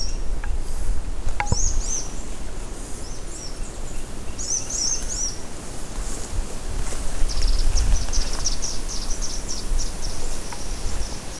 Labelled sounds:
Amani Sunbird (Hedydipna pallidigaster)
- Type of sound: call